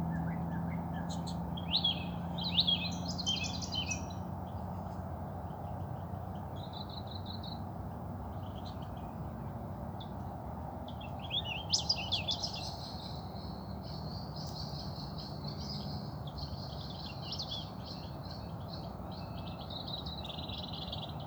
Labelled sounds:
Weebill (Smicrornis brevirostris)
- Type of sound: song